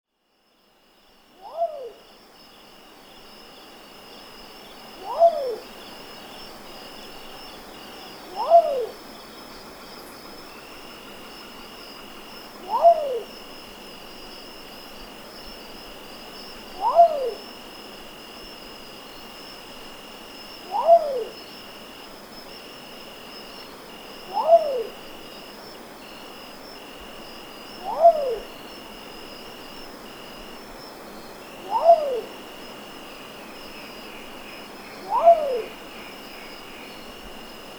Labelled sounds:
Long-tailed Potoo (Nyctibius aethereus)
- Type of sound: canto
- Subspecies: aethereus
- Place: RPPN Serra Bonita, Brazil
- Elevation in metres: 865
- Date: 2019-10-15 20:30